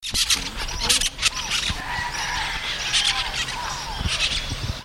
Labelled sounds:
Brown-throated Parakeet (Eupsittula pertinax)
- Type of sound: flight call
- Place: Modulos de Apure, Venezuela
- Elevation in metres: 90
- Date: 2009-04-25 00:00